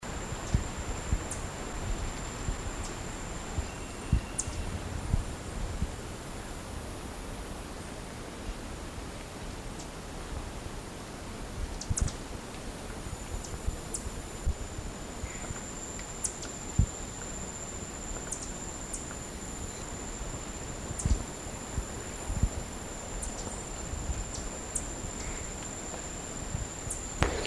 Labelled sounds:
Rufous-throated Tanager (Ixothraupis rufigula)
- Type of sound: call
- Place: 2.7km E Alto Tambo, Esmeraldas, Ecuador
- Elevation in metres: 890
- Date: 1997-07-29 13:15
- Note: Natural calls of a bird about 20m up in fruiting tree